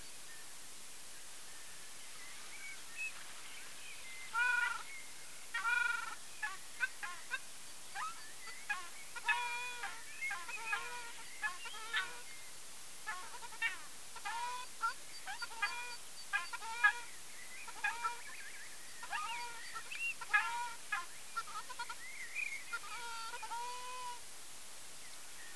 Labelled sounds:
Ruddy Shelduck (Tadorna ferruginea)